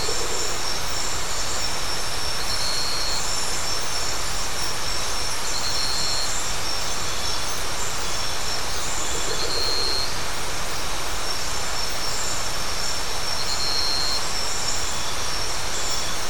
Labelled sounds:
Band-bellied Owl (Pulsatrix melanota)
- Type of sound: song